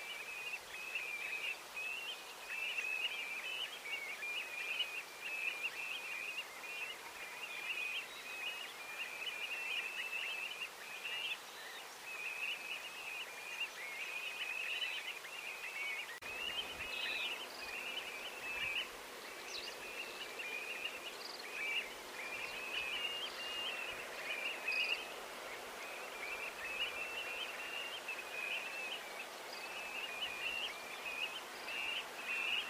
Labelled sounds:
Common Ringed Plover (Charadrius hiaticula)